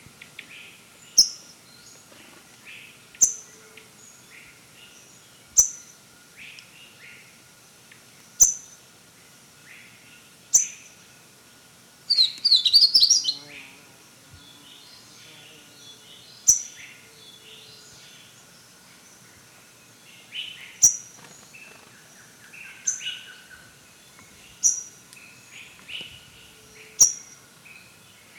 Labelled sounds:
Blue Bunting (Cyanocompsa parellina)
- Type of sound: call
- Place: Playa de Oro Road, Colima, Mexico
- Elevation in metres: 0
- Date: 2002-03-28 08:30
- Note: ID certainty 100%. (Archiv. tape 143 side A track 39 seq. B)